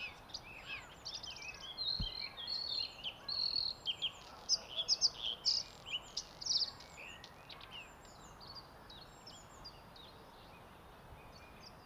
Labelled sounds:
Bluethroat (Luscinia svecica)
- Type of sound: song